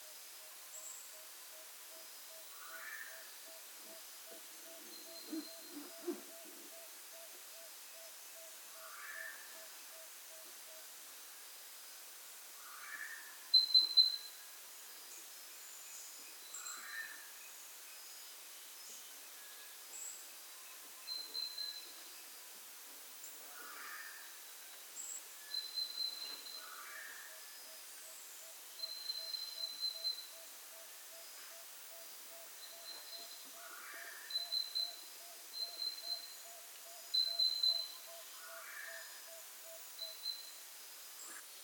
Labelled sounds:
Tawny-bellied Screech Owl (Megascops watsonii)
- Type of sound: song